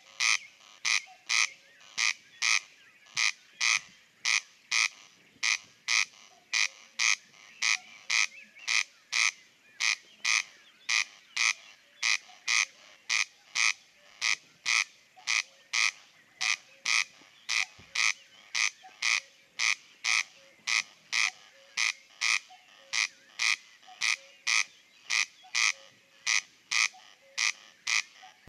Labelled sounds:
Corn Crake (Crex crex)
- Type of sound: song